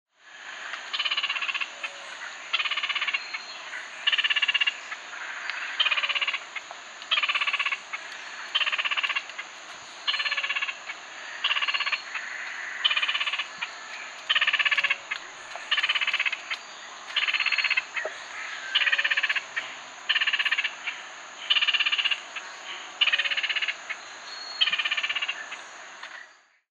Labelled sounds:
McConnell's Spinetail (Synallaxis macconnelli)